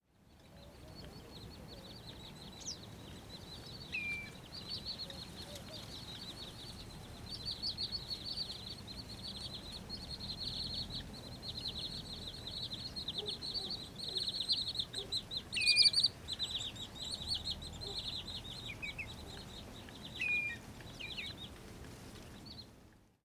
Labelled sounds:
Wood Sandpiper (Tringa glareola)
- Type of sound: call, flight call
- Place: Gmina Rydzyna (near Dąbcze), leszczyński, Wielkopolskie, Poland
- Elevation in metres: 90
- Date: 2020-08-14 17:40
- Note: Small artificial water reservoir (ca. 40 ha). Recorder: Zoom H1N